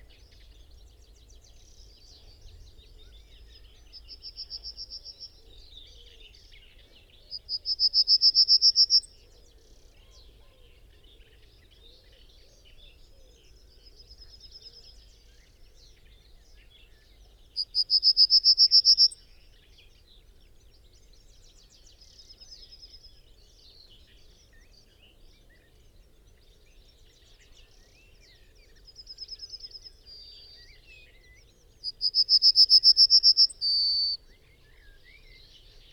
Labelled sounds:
Yellowhammer (Emberiza citrinella)
- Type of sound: song